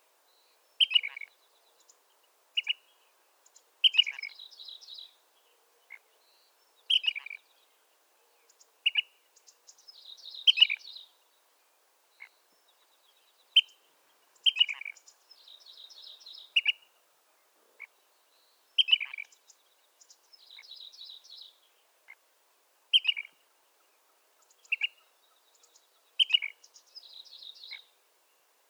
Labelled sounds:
Ash-throated Flycatcher (Myiarchus cinerascens)
- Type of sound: dawn song